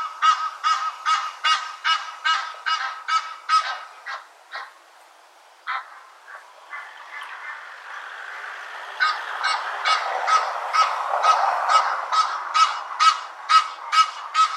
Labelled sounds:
Egyptian Goose (Alopochen aegyptiaca)